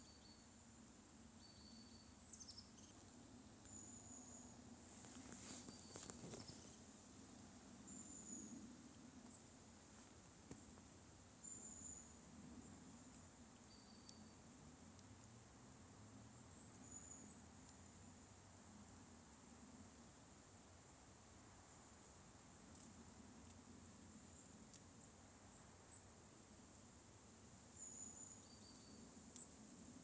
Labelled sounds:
European Crested Tit (Lophophanes cristatus)
- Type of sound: call
- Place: Płaza Dolna II. (near Płaza), Powiat chrzanowski, Małopolskie, Poland
- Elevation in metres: 340
- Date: 2022-10-30 11:30
- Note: habitat: mixed forest, tit was foraging in group of Pinus sylvestris